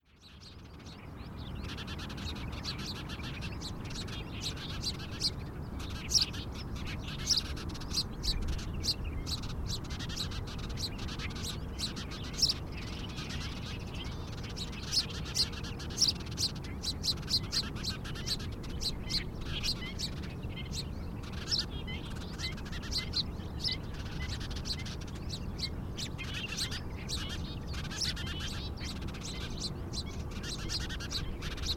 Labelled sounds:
House Sparrow (Passer domesticus)
- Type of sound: alarm call, call
- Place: Al Wathba Wetland Reserve, United Arab Emirates
- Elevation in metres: 20
- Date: 2019-04-27 08:30
- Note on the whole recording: Female giving chattering agitation calls whilst carrying food close to presumed nest site, in roof of small shelter along pathway of reserve. Male and several other pairs in vicinity